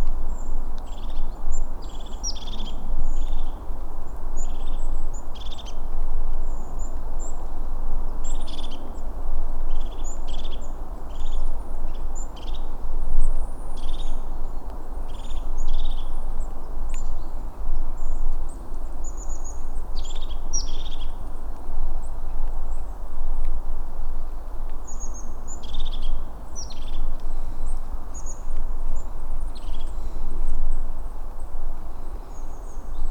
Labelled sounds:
European Crested Tit (Lophophanes cristatus)
- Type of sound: call